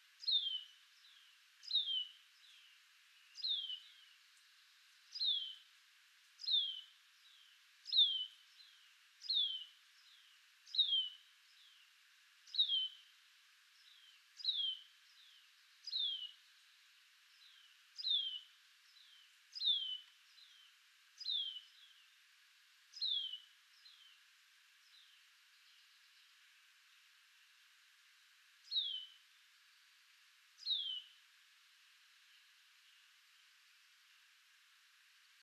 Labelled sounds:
Hutton's Vireo (Vireo huttoni)